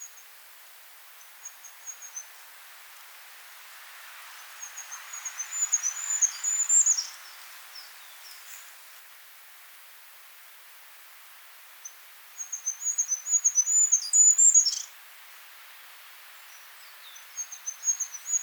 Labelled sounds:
Goldcrest (Regulus regulus)
- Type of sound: song